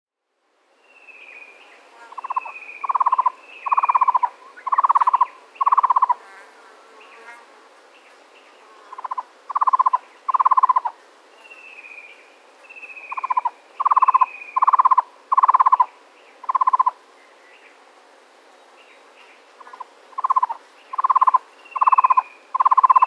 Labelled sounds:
Yellow-throated Honeyeater (Nesoptilotis flavicollis)
- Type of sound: song
- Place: Lune River, Huon Valley Council, Tasmania, Australia
- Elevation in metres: 50
- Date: 2020-11-17 11:00